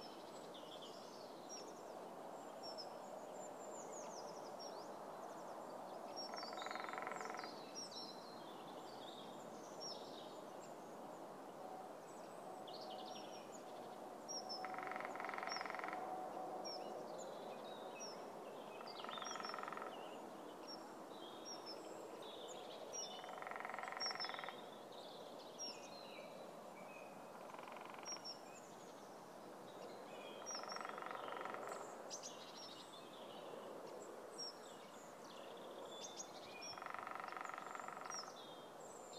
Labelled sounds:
Lesser Spotted Woodpecker (Dryobates minor)